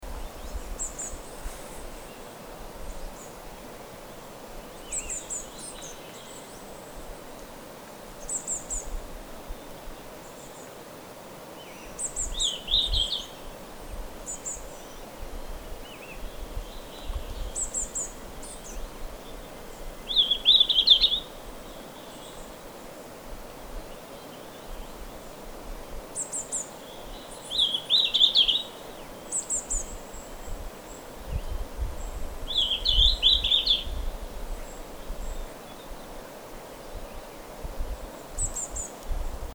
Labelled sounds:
Coal Tit (Periparus ater)
- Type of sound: call
- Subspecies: ptilosus
- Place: Alishan Township, Chiayi County, Taiwan Province, Taiwan
- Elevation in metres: 2900
- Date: 2013-06-18 06:44